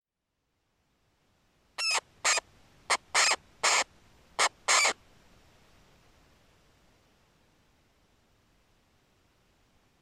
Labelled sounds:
Elliot's Storm Petrel (Oceanites gracilis)
- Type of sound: song
- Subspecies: gracilis
- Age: adult
- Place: Pampa Hermosa, Tarapacá, Chile
- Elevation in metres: 900
- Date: 2020-01-06 23:00
- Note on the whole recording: An incubating adult called from inside a burrow in a saltpeter crevice, after a chick call, obtained a while before (XC573889), was played